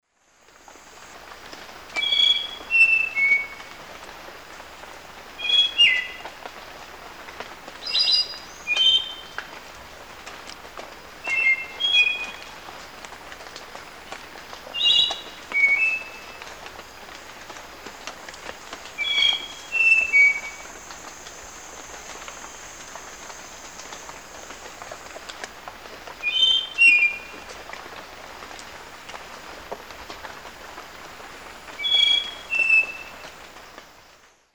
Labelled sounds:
Speckled Nightingale-Thrush (Catharus maculatus)
- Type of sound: song
- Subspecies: maculatus
- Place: Napo: km 11.6 Narupa-Loreto road, Ecuador
- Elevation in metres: 1300
- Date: 1999-06-08